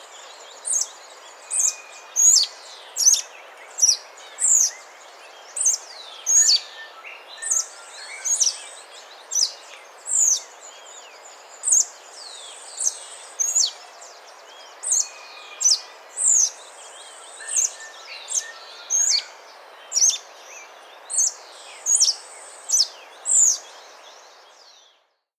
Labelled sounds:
White-naped Brushfinch (Atlapetes albinucha)
- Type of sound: song
- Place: Ukuku Rural Lodge, Juntas, Ibague, Tolima, Colombia @ (4.5585, -75.3275), Colombia
- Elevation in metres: 1900
- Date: 2020-07-18 06:00